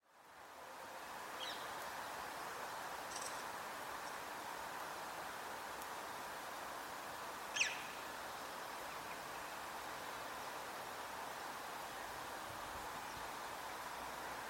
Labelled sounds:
Rose-ringed Parakeet (Psittacula krameri)
- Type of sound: call, flight call
- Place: Brederolaan, Eindhoven, Noord-Brabant, Netherlands
- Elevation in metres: 20
- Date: 2023-02-11 09:43